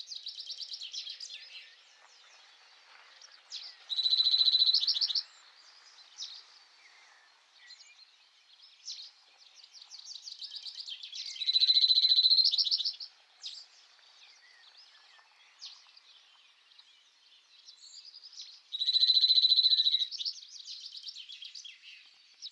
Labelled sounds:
Cirl Bunting (Emberiza cirlus)
- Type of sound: song